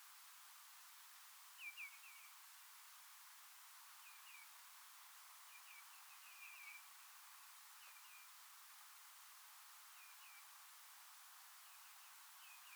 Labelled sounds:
Common Greenshank (Tringa nebularia)
- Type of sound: call, flight call
- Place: Kerlouan, France
- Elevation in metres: 10
- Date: 2023-04-26 03:00